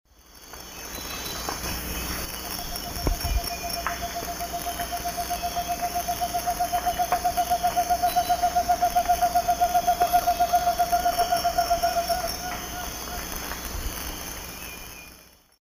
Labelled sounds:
Tawny-bellied Screech Owl (Megascops watsonii)
- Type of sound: song
- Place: Sucumbíos: 'La Selva Jungle Lodge', n bank Río Napo, Ecuador
- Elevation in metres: 220